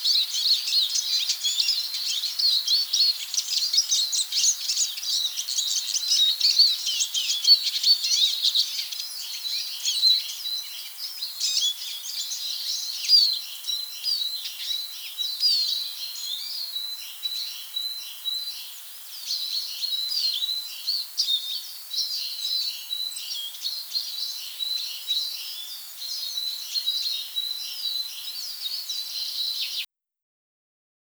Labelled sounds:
Eurasian Siskin (Spinus spinus)